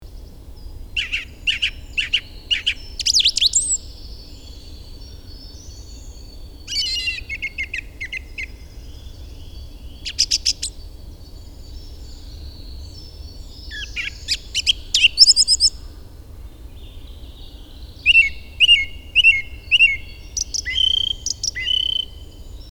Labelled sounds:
Song Thrush (Turdus philomelos)
- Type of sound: song
- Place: Freyming-Merlebach, Moselle, Alsace-Champagne-Ardenne-Lorraine, France
- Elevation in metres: 220
- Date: 2016-04-14 21:00